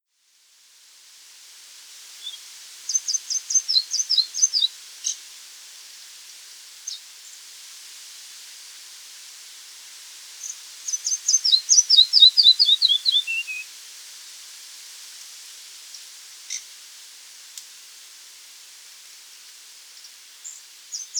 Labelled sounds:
Red-breasted Flycatcher (Ficedula parva)
- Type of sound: call, song
- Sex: male
- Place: Maasvlakte Rotterdam, Westvoorne, Zuid-Holland, Netherlands
- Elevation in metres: 10
- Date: 2017-05-27 09:00
- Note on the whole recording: 2cy male